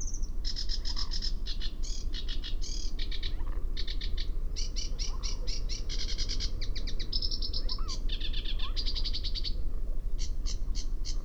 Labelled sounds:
Sedge Warbler (Acrocephalus schoenobaenus)
- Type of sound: song